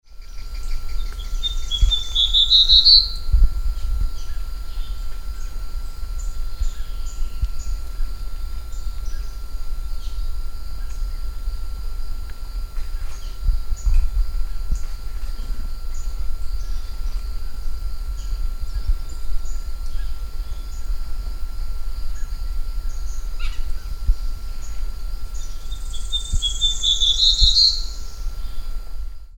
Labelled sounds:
Grey-and-gold Warbler (Myiothlypis fraseri)
- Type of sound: Song
- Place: El Caucho, Tumbes, Peru
- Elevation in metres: 750
- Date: 2010-12-11 8:10